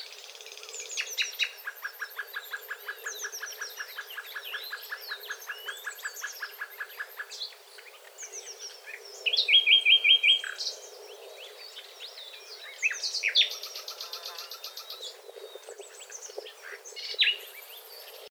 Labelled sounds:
Common Nightingale (Luscinia megarhynchos)
- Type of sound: song